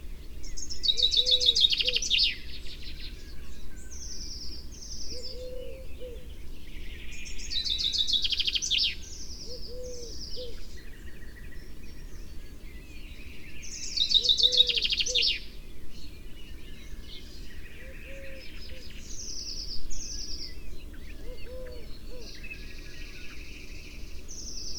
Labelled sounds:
Common Chaffinch (Fringilla coelebs)
- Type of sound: song
- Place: Ferrières-les-Verreries, Hérault, Languedoc-Roussillon Midi-Pyrénées, France
- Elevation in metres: 320
- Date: 2013-05-26 10:00
- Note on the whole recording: Tascam DR05 et Parabole Telinga mono - Normalized with Audacity. Mas de Baume, 34 le 26 mai 2013. Background Streptopelia decaocto, Parus caeruleus